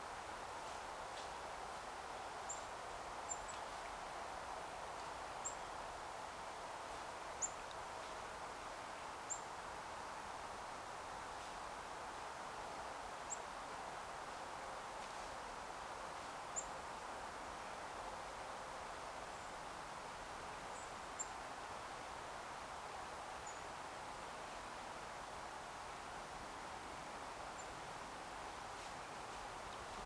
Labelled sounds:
Carolina Chickadee (Poecile carolinensis)
- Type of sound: call